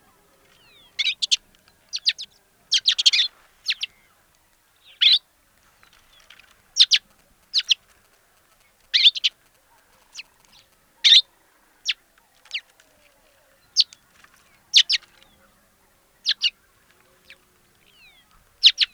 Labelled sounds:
Shelley's Sparrow (Passer shelleyi)
- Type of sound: call